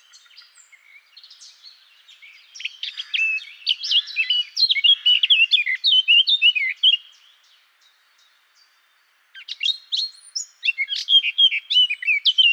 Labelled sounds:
Eurasian Blackcap (Sylvia atricapilla)